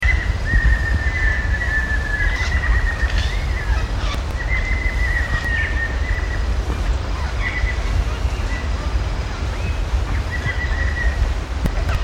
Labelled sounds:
Greater Necklaced Laughingthrush (Pterorhinus pectoralis)
- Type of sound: alarm call, song
- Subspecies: pectoralis
- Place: Thrumshingla National Park, Lhuntse, Bhutan
- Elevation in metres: 2000
- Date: 1995-01-17 10:00
- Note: a bit of removal of microphone noice